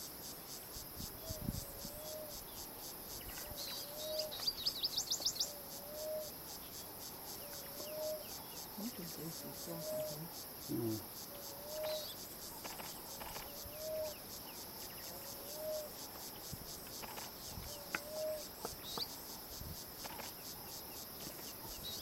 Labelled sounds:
Namaqua Dove (Oena capensis)
- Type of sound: call
- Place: Brits, Bojanala, North West, South Africa
- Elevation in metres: 1000
- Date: 2016-12-09 11:00
- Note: Bird calling from a dead tree in summer